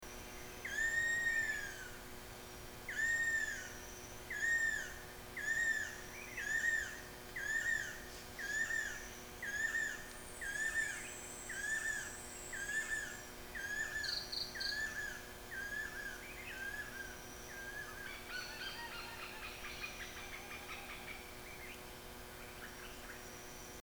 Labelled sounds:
Banded Kingfisher (Lacedo pulchella)
- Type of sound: song
- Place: Prey Srorng Community Forest, Oddar Meanchey Province, Cambodia
- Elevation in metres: 60
- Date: 2010-11-18 06:55
- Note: [Missing the introductory phrase]